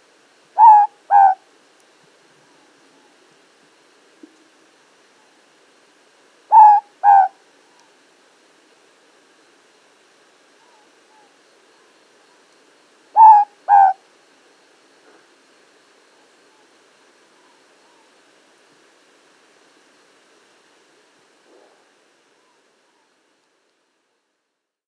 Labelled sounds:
Morepork (Ninox novaeseelandiae)
- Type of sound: call